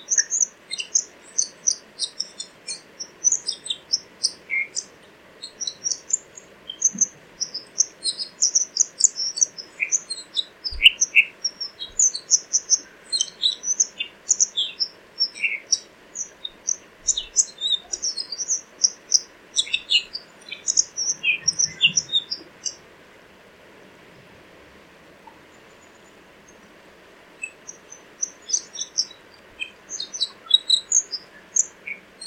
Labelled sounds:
White-throated Dipper (Cinclus cinclus)
- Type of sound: song